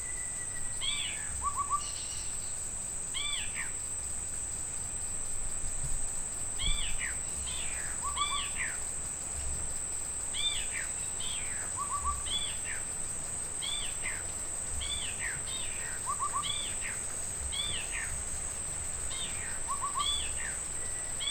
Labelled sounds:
Moustached Wren (Pheugopedius genibarbis)
- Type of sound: song